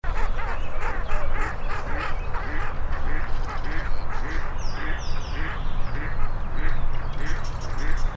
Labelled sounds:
Ring-necked Duck (Aythya collaris)
- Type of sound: flight call
- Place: Swan Lake, Victoria, Vancouver Island, BC, Canada
- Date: 2013-03-24 08:47
- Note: 2 birds in flight Recorded on a Marantz PMD661 recorder using a Sennheiser ME66 microphone